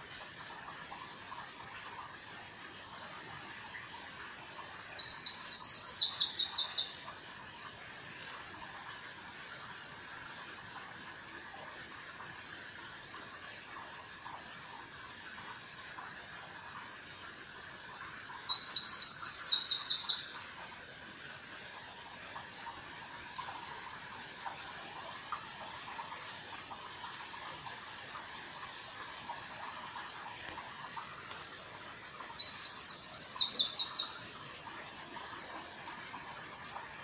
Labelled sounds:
Dull-mantled Antbird (Sipia laemosticta)
- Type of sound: song